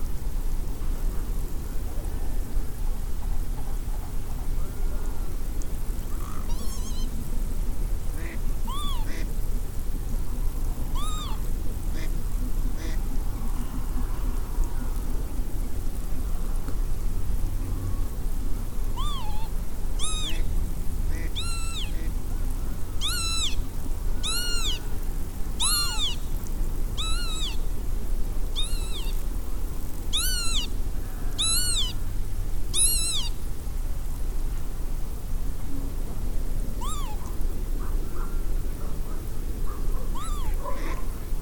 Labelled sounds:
Northern Lapwing (Vanellus vanellus)
- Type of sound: alarm call